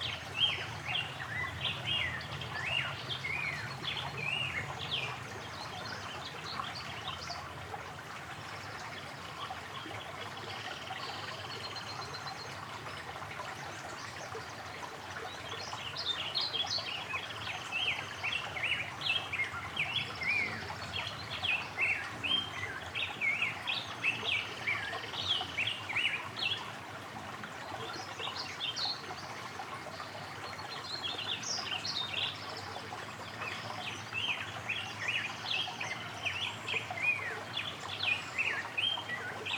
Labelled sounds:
Black-headed Grosbeak (Pheucticus melanocephalus)
- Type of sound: song